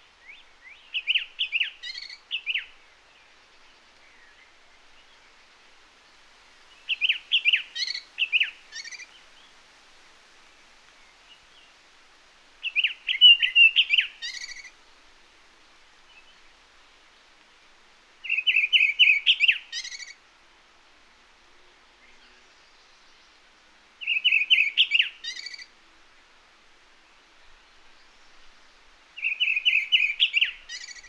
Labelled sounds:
Karoo Thrush (Turdus smithi)
- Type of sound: song